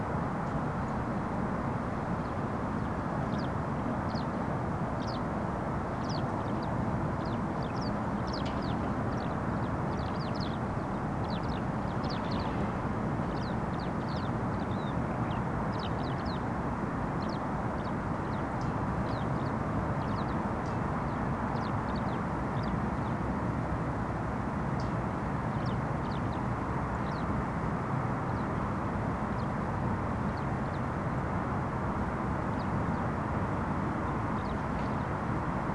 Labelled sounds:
Eurasian Skylark (Alauda arvensis)
- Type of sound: nocturnal flight call
- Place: Marki, powiat wołomiński, mazowieckie, Poland
- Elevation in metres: 80
- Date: 2022-10-10 06:00